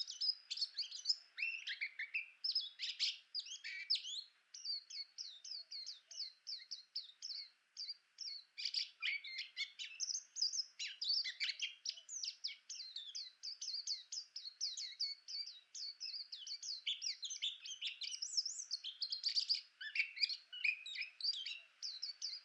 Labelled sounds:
Swinhoe's White-eye (Zosterops simplex)